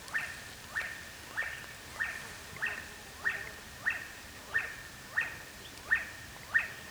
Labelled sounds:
Sand Partridge (Ammoperdix heyi)
- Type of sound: song
- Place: At-Tafilah, Tafiela Qasabah District, Tafilah Governorate, Jordan
- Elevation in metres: 340
- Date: 2023-04-06 08:35